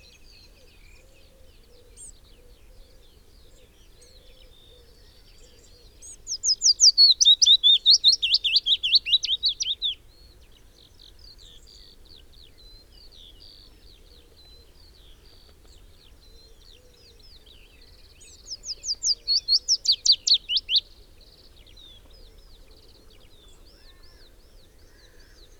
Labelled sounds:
Willow Warbler (Phylloscopus trochilus)